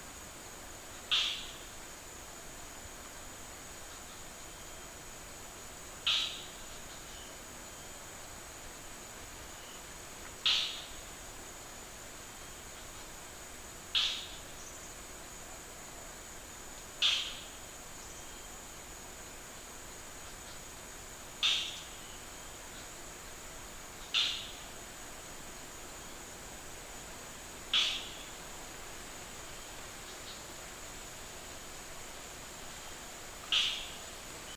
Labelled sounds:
Indochinese Roller (Coracias affinis)
- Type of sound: call